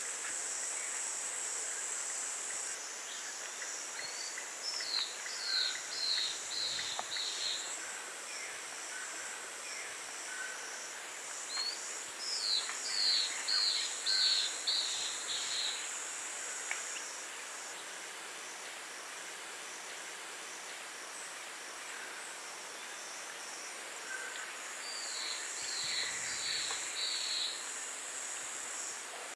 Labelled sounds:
Scaled Antbird (Drymophila squamata)
- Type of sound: song